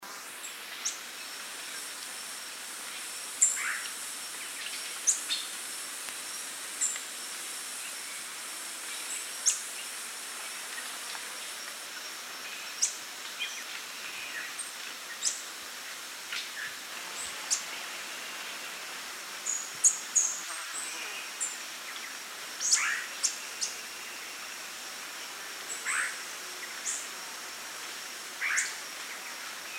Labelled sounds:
Red-necked Tanager (Tangara cyanocephala)
- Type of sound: call
- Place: Estação Ecológica de Murici, Murici, Alagoas, Brazil
- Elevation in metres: 580
- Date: 2007-04-20 10:25
- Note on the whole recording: DCB 579-6